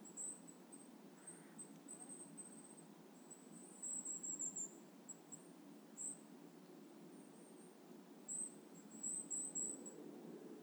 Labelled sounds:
Goldcrest (Regulus regulus)
- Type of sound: call